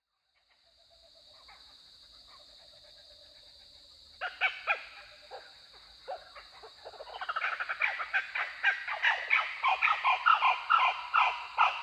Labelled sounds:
Blue-winged Kookaburra (Dacelo leachii)
- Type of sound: song
- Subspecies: leachii
- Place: Artemis Station, Queensland, Australia
- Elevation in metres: 110
- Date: 2018-08-27 04:30